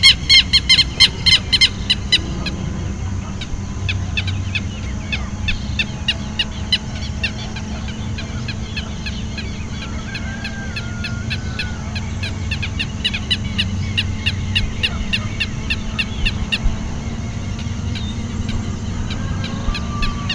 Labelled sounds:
Southern Lapwing (Vanellus chilensis)